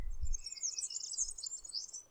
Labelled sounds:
European Serin (Serinus serinus)
- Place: Bornholm (near Rønne), Bornholm, Capital Region of Denmark, Denmark
- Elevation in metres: 20
- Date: 2021-05-15 15:00
- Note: C750d+Røde VideomicGo